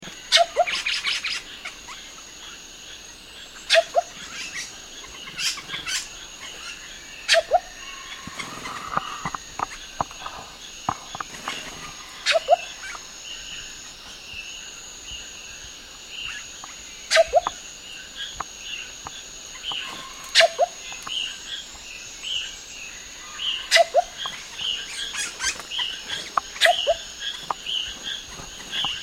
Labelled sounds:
Philippine Coucal (Centropus viridis)
- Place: Hamut, Baliuag, Sierra Madre Mountains, Luzon, Philippines
- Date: 2009-05-12 14:00